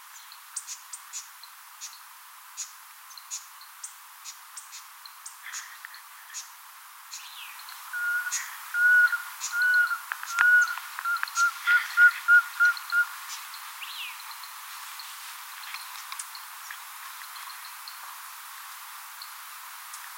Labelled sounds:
Andean Pygmy Owl (Glaucidium jardinii)
- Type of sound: song
- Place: Colombia Cajamarca, Tolima, Colombia
- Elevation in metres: 2900
- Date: 2013-03-23 10:30